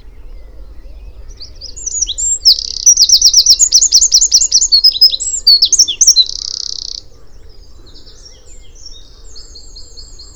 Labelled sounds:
Eurasian Wren (Troglodytes troglodytes)
- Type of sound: song
- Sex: male
- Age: adult
- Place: Tacumshin Lake (East End), County Wexford, Ireland
- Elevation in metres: 0
- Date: 2023-03-05 07:30